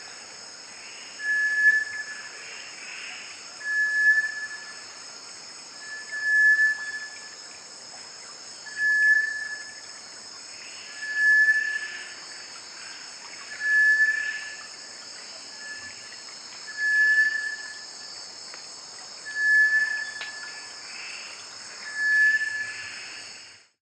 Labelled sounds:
Cinereous Tinamou (Crypturellus cinereus)
- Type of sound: song